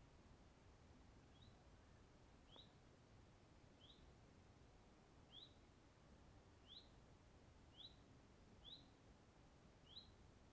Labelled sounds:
Common Chiffchaff (Phylloscopus collybita)